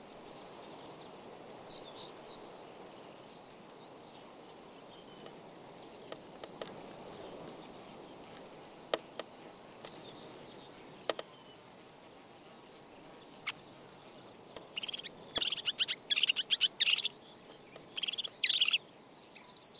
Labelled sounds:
Red-backed Shrike (Lanius collurio)